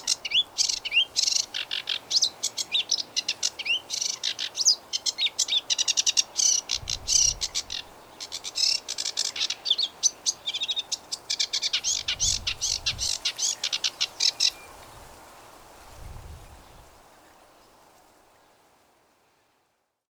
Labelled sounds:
Sedge Warbler (Acrocephalus schoenobaenus)
- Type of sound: song